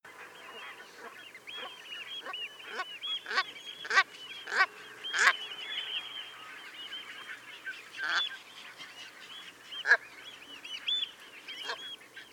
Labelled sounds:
Brant Goose (Branta bernicla)
- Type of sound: call
- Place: Buren, Ameland, Friesland, Netherlands
- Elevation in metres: 0
- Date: 2021-04-15 18:55